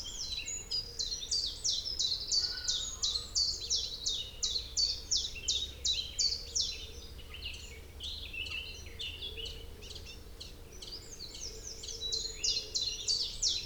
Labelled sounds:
Common Chiffchaff (Phylloscopus collybita)
- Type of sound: song